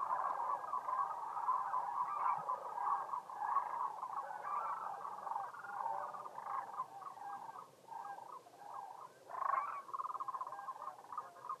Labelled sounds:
Sandhill Crane (Antigone canadensis)
- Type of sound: call